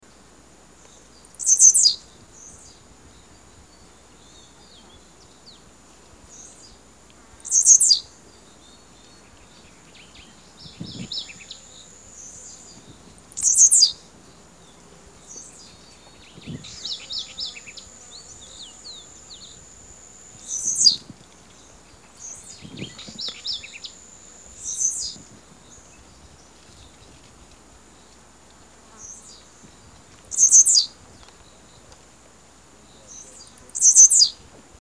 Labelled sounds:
Blue-black Grassquit (Volatinia jacarina)
- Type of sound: song
- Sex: male
- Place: San Vito de Coto Brus, Puntaneras, Costa Rica
- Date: 1993-11-27